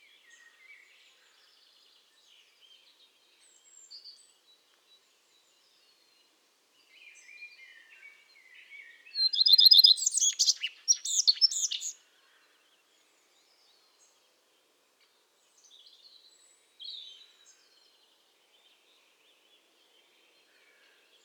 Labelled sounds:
Common Redstart (Phoenicurus phoenicurus)
- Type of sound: song